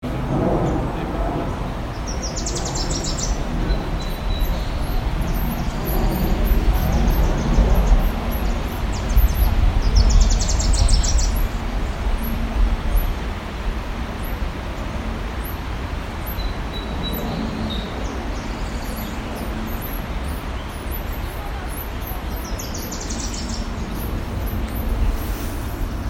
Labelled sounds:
Wilson's Warbler (Cardellina pusilla)
- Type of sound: song
- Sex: male
- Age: adult
- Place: Washington Park Arboretum UW Botanic Gardens (near Seattle), King County, Washington, United States
- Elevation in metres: 20
- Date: 2020-05-03 09:45
- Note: This caught my attention because of the unusual rhythm (at approx 3.0, 10.5, 23.0). The bird was singing while foraging in the understory of some 25-30 foot tall deciduous trees. Recorded with Voice Record Pro on iPhone7, normalized to -3dB and converted to mp3. Beginning and end trimmed to remove noises by the recordist but otherwise no modifications